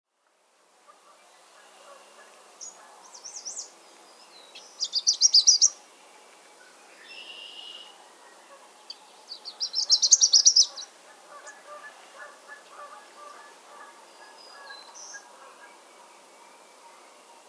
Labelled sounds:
Wilson's Warbler (Cardellina pusilla)
- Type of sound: call, song
- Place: Marais Léon-Provancher, Portneuf, Québec, Canada
- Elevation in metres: 10
- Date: 2017-05-20 08:48
- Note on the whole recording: Habitat: mature coniferous forest, young mixed forest, shrubland